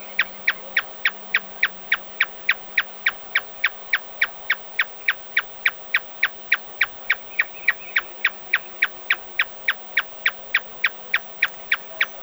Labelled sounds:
Marsh Tapaculo (Scytalopus iraiensis)
- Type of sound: song